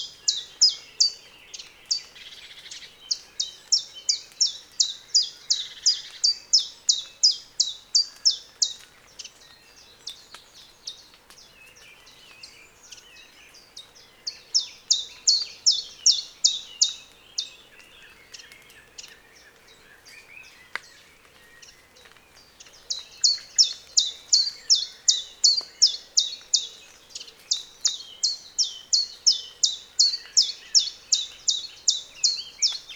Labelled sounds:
Common Chiffchaff (Phylloscopus collybita)